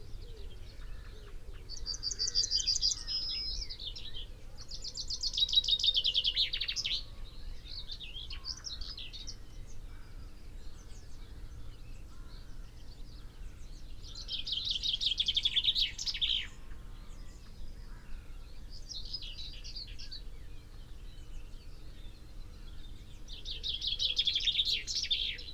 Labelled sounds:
Common Whitethroat (Curruca communis)
- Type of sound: song